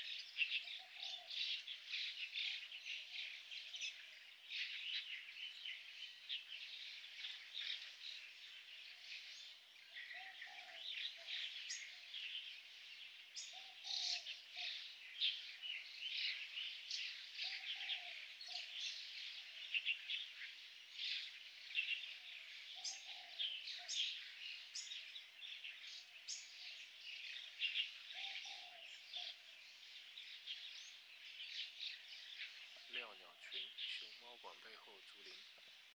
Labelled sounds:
White-cheeked Starling (Spodiopsar cineraceus)
- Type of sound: call